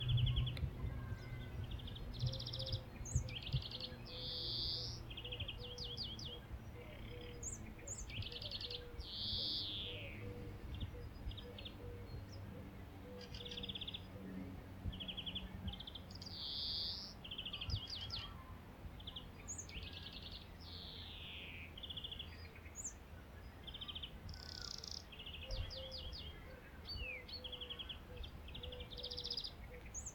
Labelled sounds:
European Greenfinch (Chloris chloris)
- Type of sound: song
- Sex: male
- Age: adult
- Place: Minde, Bergen, Vestland, Norway
- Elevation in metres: 50
- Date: 2021-04-25 13:00